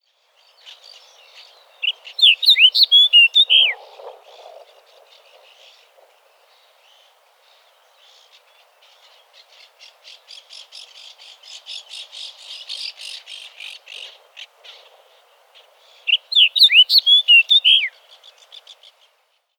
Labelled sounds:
Snow Bunting (Plectrophenax nivalis)
- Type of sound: Song
- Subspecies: townsendi
- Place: St. Paul Island, Alaska, United States
- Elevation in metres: 4
- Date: 2012-06-17 9:35
- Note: Natural intervals. Same individual as in XC104582